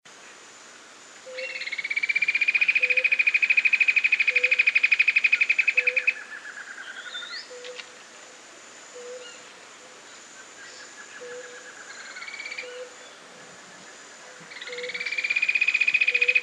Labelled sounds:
Amazonian Streaked Antwren (Myrmotherula multostriata)
- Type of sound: song
- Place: Rio Itaueiras, Estreito, Maranhão, Brazil
- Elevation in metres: 150
- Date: 2004-05-06 9:10
- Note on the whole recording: DCB 475-1B